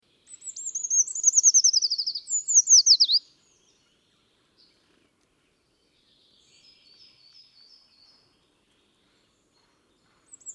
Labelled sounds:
Eurasian Treecreeper (Certhia familiaris)
- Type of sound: song
- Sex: male
- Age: adult
- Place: Stange, Innlandet, Norway
- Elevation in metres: 150
- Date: 2021-03-28 11:08